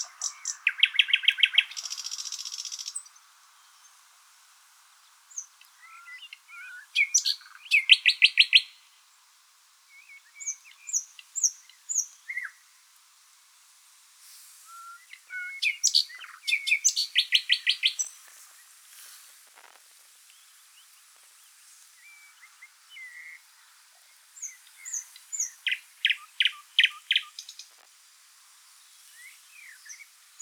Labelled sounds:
Thrush Nightingale (Luscinia luscinia)
- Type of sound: song